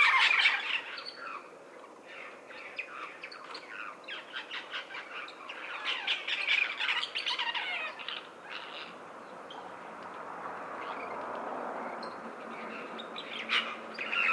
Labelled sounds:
White-fronted Amazon (Amazona albifrons)